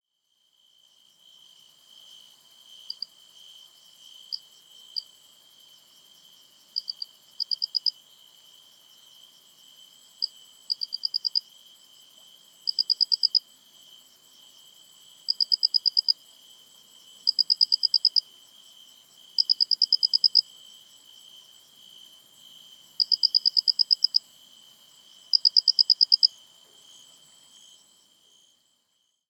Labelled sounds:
Loxoblemmus doenitzi
- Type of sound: calling song
- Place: Jiuduansha Wetland National Nature Reserve, Shanghai, China
- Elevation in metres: 0
- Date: 2023-09-06 21:34